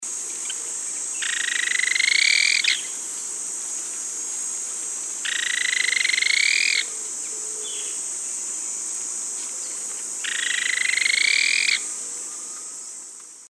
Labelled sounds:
Yellow Tyrannulet (Capsiempis flaveola)
- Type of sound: song
- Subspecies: flaveola
- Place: Bonito, MS. Serra da Bodoquena, Brazil
- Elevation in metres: 315
- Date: 2000-01-13 08:32
- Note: Dry forest with bamboo. This is Song A in our DVD-ROM 'Birds of Brazil'